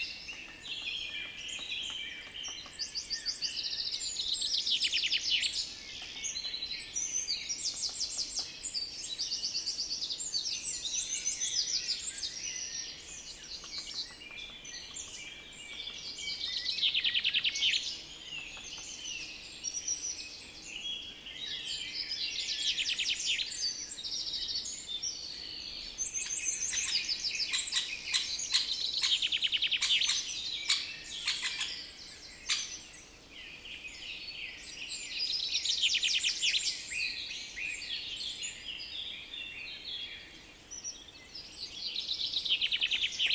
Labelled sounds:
Great Spotted Woodpecker (Dendrocopos major)